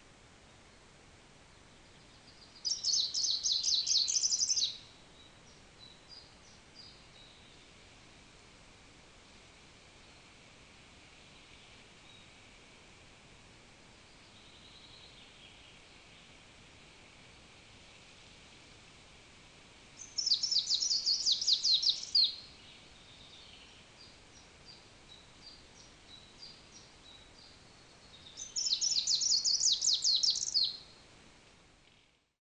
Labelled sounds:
Greenish Warbler (Phylloscopus trochiloides)
- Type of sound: song